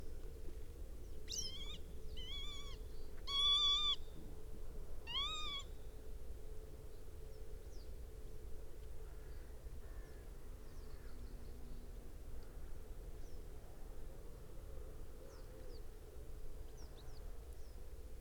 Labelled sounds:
Northern Lapwing (Vanellus vanellus)
- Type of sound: call
- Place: Ryedale District (near West Heslerton), North Yorkshire, England, United Kingdom
- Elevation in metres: 160
- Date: 2017-08-02 07:15